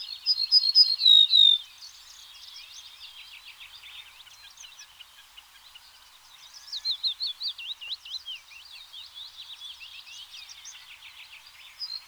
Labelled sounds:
Ortolan Bunting (Emberiza hortulana)
- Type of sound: song